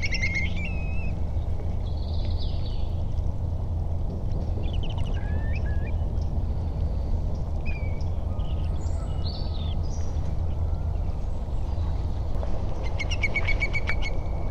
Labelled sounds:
Eurasian Whimbrel (Numenius phaeopus)
- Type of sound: flight call